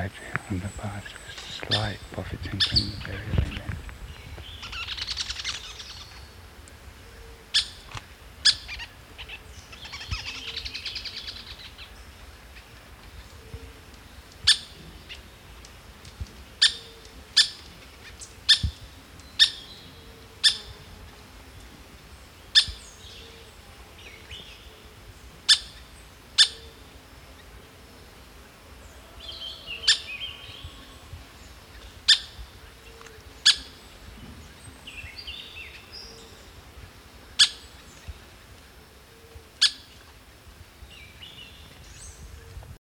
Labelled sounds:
Streaked Flycatcher (Myiodynastes maculatus)
- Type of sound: call